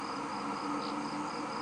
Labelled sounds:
Dickcissel (Spiza americana)
- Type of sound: flight call, nocturnal flight call
- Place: East Marlborough (near Kennett Square), Chester County, Pennsylvania, United States
- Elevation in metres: 110
- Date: 2015-05-29 22:30
- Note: Raw recording-- no editing done to enhance clarity of the call amidst ambient sounds